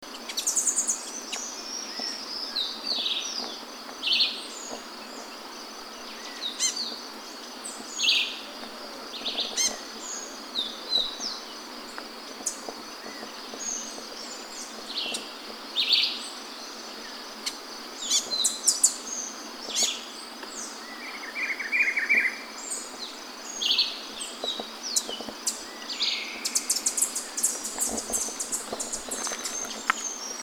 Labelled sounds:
Rufous-headed Tanager (Hemithraupis ruficapilla)
- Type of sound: call, song
- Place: São Miguel Arcanjo, São Paulo, Brazil
- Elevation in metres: 800
- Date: 2016-10-06 07:00
- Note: FCF2017 - Fonoteca Casa da Floresta